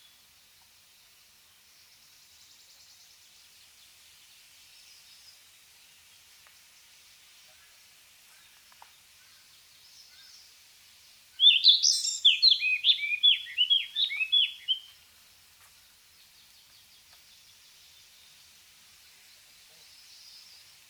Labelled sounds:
Green-backed Flycatcher (Ficedula elisae)
- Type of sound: song